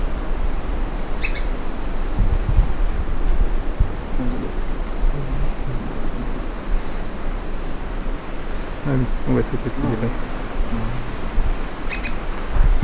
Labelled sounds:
Sulphur-bellied Tyrannulet (Mecocerculus minor)
- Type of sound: call
- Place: Huicungo, Mariscal Cáceres Province, San Martin, Peru
- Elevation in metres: 2200
- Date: 2022-07-14 16:30